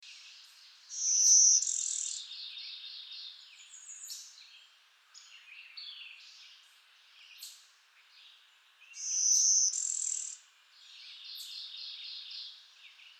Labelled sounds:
Blue-winged Warbler (Vermivora cyanoptera)
- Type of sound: song
- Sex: male
- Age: adult
- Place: McCormack Lake, Mark Twain NF, MO, United States
- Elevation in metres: 180
- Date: 2023-05-23 05:57
- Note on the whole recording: not seen; interval shortened at 4:58, 5:02, 6:31; foraging constantly, some songs audible to me, and clearly many more were recorded; 6-8 m up; grade A-C; loudest songs after 0:21 and from 2:44 to 3:44